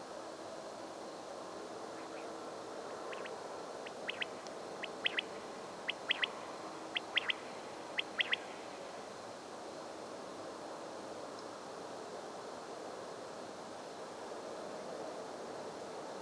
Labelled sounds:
Common Quail (Coturnix coturnix)
- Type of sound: nocturnal flight call